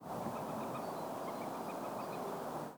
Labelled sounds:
Common Moorhen (Gallinula chloropus)
- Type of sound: nocturnal flight call
- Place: Monument A Georges Brugmann (near Jette), Bruxelles, Belgium
- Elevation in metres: 40
- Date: 2021-03-26 04:39